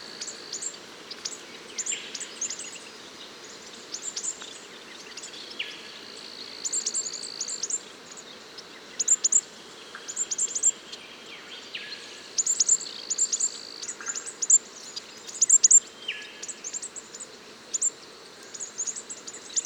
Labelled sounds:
Buff-rumped Thornbill (Acanthiza reguloides)
- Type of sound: call